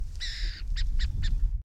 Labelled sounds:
Burrowing Owl (Athene cunicularia)
- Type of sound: song
- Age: adult
- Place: Departamento Colón, Entre Ríos, Argentina
- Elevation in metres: 10
- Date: 2021-03-31 17:00